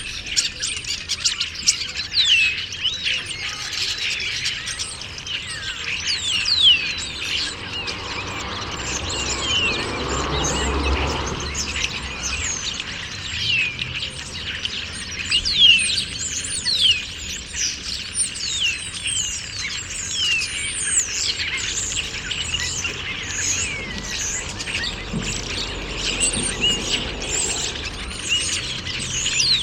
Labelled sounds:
Common Starling (Sturnus vulgaris)
- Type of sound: song